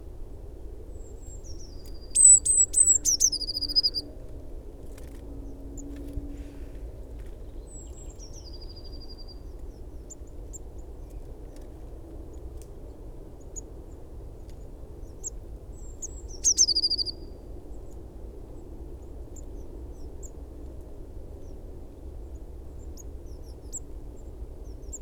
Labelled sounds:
Eurasian Blue Tit (Cyanistes caeruleus)
- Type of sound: call
- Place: Ryedale (near West Lutton), North Yorkshire, England, United Kingdom
- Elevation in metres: 100
- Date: 2015-01-30 07:59